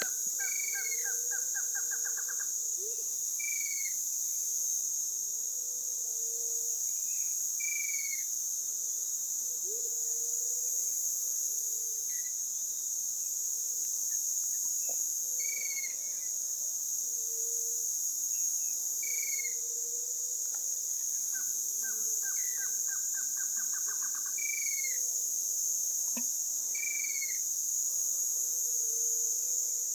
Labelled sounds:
White-bellied Pygmy Tyrant (Myiornis albiventris)
- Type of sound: song
- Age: adult
- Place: Quebrada Upaquihua (Tarapoto) San Martin, Peru
- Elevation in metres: 420
- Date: 2022-11-08 08:45